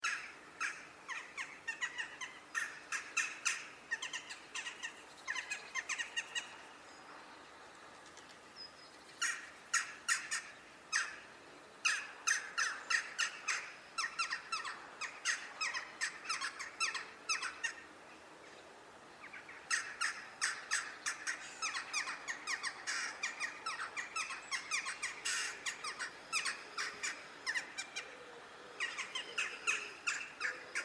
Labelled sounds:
Western Jackdaw (Coloeus monedula)
- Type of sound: call
- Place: Brederolaan, Eindhoven, Noord-Brabant, Netherlands
- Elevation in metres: 20
- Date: 2018-06-15 07:53